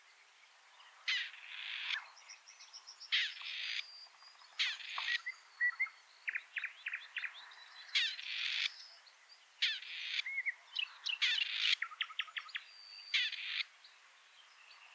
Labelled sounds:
Grey Partridge (Perdix perdix)
- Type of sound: song
- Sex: male
- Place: Gmina Baranów (near Pogonów), Powiat puławski, Lubelskie, Poland
- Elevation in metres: 120
- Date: 2021-05-21 21:15
- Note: near the river